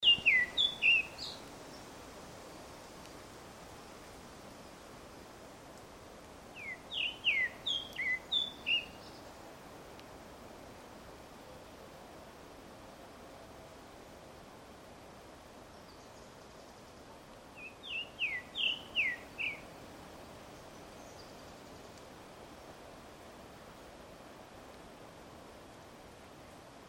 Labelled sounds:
Abyssinian Thrush (Turdus abyssinicus)
- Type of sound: song
- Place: Thigiri Forest, Nairobi, Kenya
- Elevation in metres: 1700
- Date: 2013-02-23 12:00
- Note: Very common in Nairobi